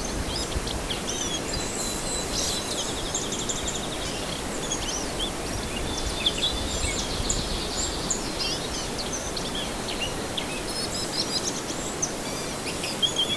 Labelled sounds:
Blue-grey Gnatcatcher (Polioptila caerulea)
- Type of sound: song